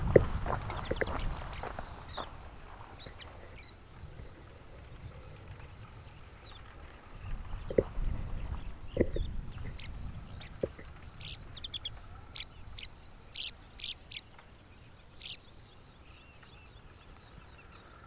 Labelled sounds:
Mongolian Short-toed Lark (Calandrella dukhunensis)
- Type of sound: call, flight call
- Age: adult
- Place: Sreenagar Upazila (near Kabutorkhola), Munshiganj District, Dhaka Division, Bangladesh
- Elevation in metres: 0
- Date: 2024-03-23 11:30
- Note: Identified from photos